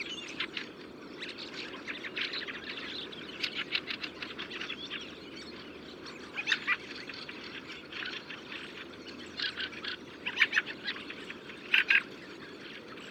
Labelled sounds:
Fieldfare (Turdus pilaris)